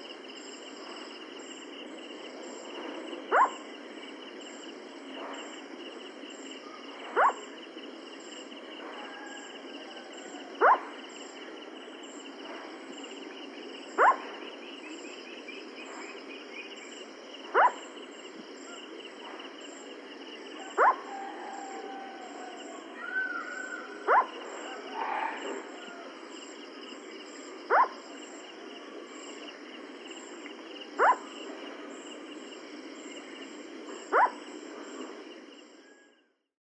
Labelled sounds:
Indian Scops Owl (Otus bakkamoena)
- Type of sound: song